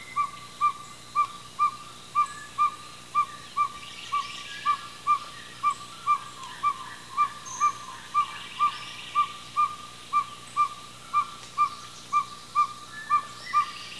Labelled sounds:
Mountain Pygmy Owl (Glaucidium gnoma)
- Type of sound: song
- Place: Cola de Caballo area, Nuevo Leon, Mexico
- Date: 2000-05-29 08:00
- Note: ID certainty 100%. (Archiv. tape 101 side A track 17 seq. A)